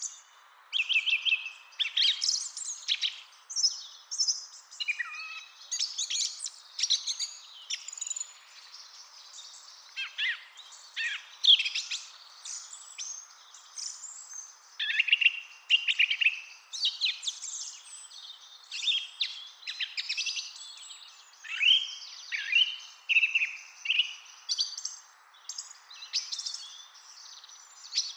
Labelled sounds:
Song Thrush (Turdus philomelos)
- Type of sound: song
- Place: Plélan-le-Grand, Ille-et-Vilaine, Bretagne, France
- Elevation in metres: 140
- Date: 2021-01-17 19:13